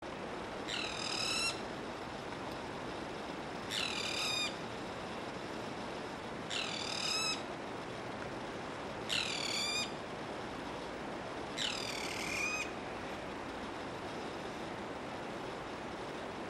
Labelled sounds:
Boat-billed Flycatcher (Megarynchus pitangua)
- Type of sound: song
- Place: Parque Nacional Montecristo, Cantón San Jose Ingenio, Metapan, Santa Ana, El Salvador
- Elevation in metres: 900
- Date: 2013-08-29 08:23